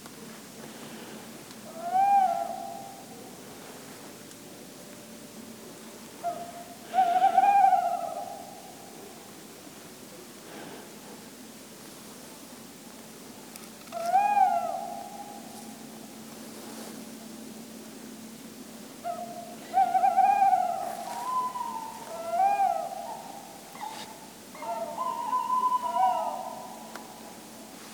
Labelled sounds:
Tawny Owl (Strix aluco)
- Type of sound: song
- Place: Pietrapertosa, Provincia di Potenza, Basilicata, Italy
- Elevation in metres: 1000
- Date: 2016-02-25 19:00